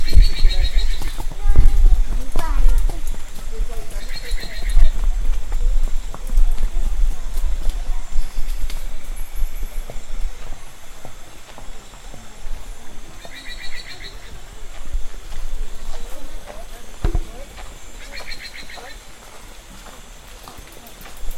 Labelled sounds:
Pale-breasted Thrush (Turdus leucomelas)
- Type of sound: alarm call, call
- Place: Quebrada Valencia, Guachaca river, Santa Marta, Magdalena, Colombia
- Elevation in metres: 120
- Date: 2017-01-04 08:00
- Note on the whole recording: One call from a male foraging at understory while he was feeing of insects. Recording distance was 8 meters